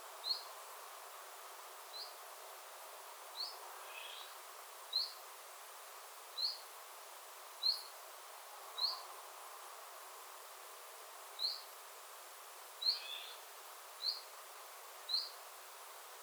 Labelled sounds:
Common Chiffchaff (Phylloscopus collybita)
- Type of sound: call